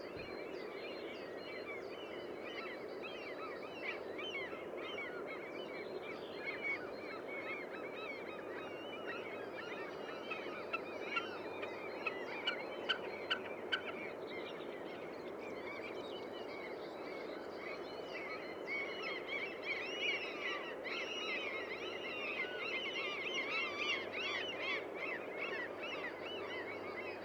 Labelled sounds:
Common Snipe (Gallinago gallinago)